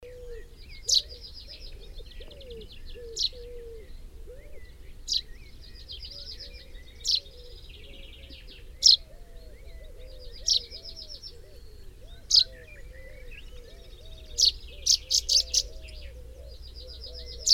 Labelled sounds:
Common Chaffinch (Fringilla coelebs)
- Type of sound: begging call, call
- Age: juvenile
- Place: Ryedale District (near Helperthorpe), North Yorkshire, England, United Kingdom
- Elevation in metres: 80
- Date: 2013-06-01 05:22
- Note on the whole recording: Fledgling chaffinch ... parabolic ... not filtered ... bursts of 'simple' song ..?